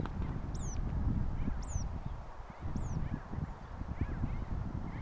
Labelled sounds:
Red-throated Pipit (Anthus cervinus)
- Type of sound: flight call
- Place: Marjal de Catarroja, L'Albufera de València, Spain
- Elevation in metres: 0
- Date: 2021-04-17 11:00